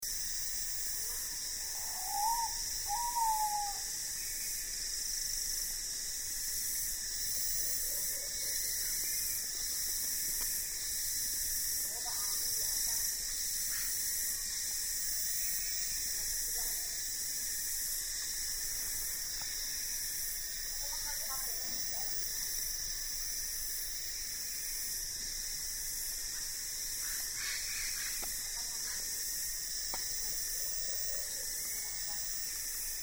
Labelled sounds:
Sula Pitta (Erythropitta dohertyi)
- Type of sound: song
- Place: Indonesia north-east of Kawalu, Peleng (site 2), Indonesia
- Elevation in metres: 40
- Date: 2011-06-27 09:00